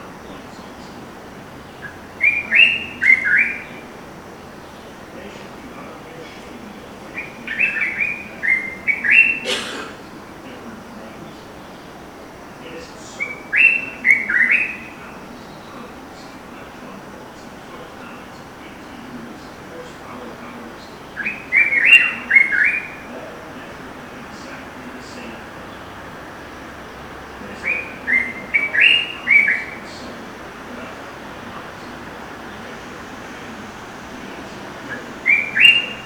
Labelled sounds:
Dark-capped Bulbul (Pycnonotus tricolor)
- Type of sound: song